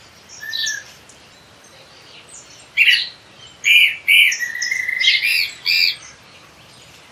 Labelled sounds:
Swainson's Flycatcher (Myiarchus swainsoni)
- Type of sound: song
- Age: adult
- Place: Setor Samambaia, mata seca, perto da UFG-Agronomia, Goiânia-Goiás, Brazil
- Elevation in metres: 750
- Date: 2019-10-09 7:26